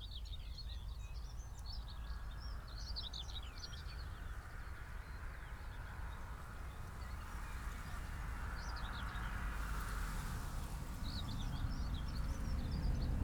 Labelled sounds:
Common Whitethroat (Curruca communis)
- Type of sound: song